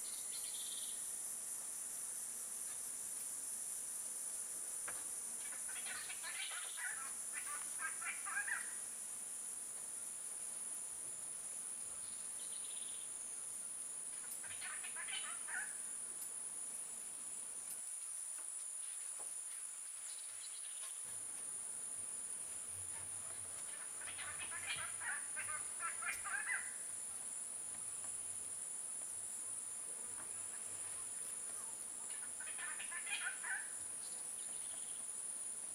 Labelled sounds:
Chattering Cisticola (Cisticola anonymus)